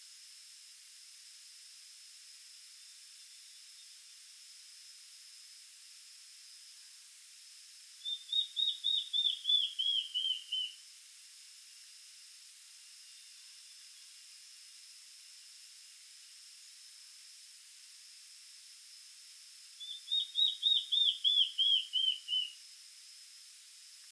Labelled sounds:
Black-faced Antbird (Myrmoborus myotherinus)
- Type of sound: song